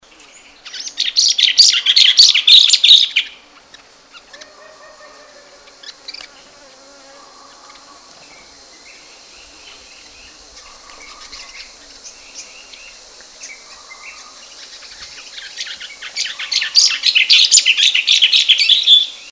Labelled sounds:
Malagasy Bulbul (Hypsipetes madagascariensis)
- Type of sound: call, song
- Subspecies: madagascariensis
- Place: Berenty Reserve, Toliara Prov., Madagascar
- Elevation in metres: 160
- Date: 2013-12-11 11:00